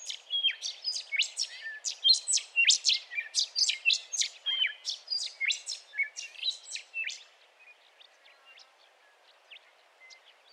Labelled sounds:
Rufous Songlark (Cincloramphus mathewsi)
- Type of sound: song